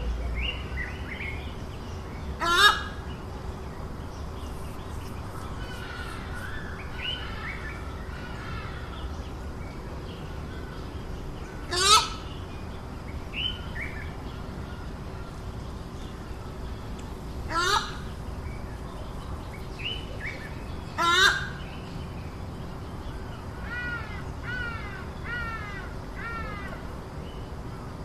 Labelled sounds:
Hadada Ibis (Bostrychia hagedash)
- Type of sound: call